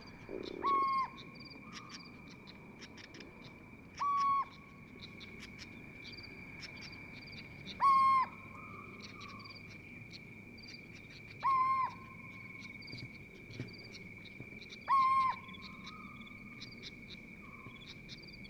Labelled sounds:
Arabian Scops Owl (Otus pamelae)
- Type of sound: song
- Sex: male
- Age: adult
- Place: Bani Mazin, Asir Principality, Aseer Province, Saudi Arabia
- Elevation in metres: 2500
- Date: 2024-03-02 17:00